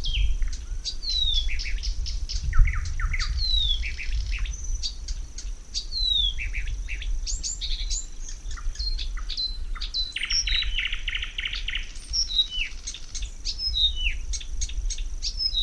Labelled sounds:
Blyth's Reed Warbler (Acrocephalus dumetorum)
- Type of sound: song